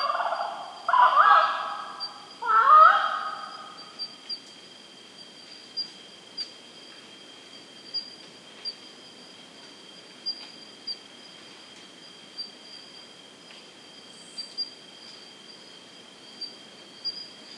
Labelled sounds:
Orange-footed Scrubfowl (Megapodius reinwardt)
- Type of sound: song